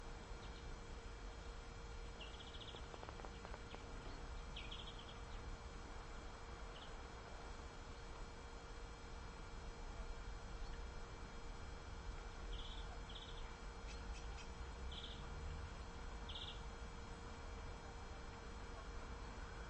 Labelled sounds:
European Greenfinch (Chloris chloris)
- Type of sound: call, flight call
- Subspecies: chloris
- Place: Gmina Kęty (near Kęty), Powiat oświęcimski, Małopolskie, Poland
- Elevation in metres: 280
- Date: 2021-12-17 14:15
- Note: flock in an estate